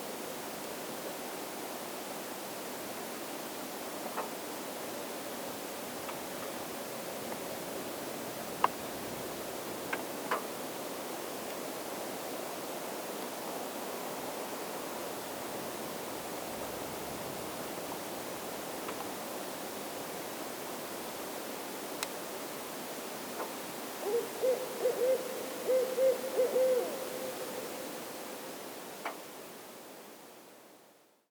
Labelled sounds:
Barred Owl (Strix varia)
- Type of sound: song